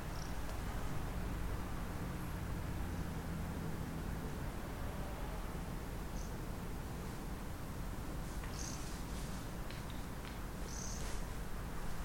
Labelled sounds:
Wallcreeper (Tichodroma muraria)
- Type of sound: song